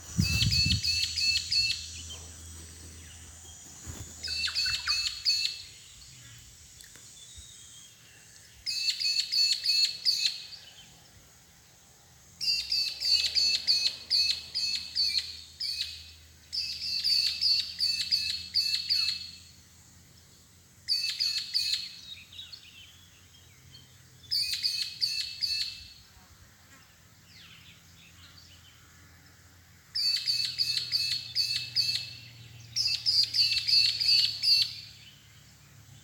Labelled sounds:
Magpie-lark (Grallina cyanoleuca)
- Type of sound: alarm call
- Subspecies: neglecta
- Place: Lee Point, Darwin Municipality, Northern Territory, Australia
- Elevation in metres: 10
- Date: 2021-11-07 15:22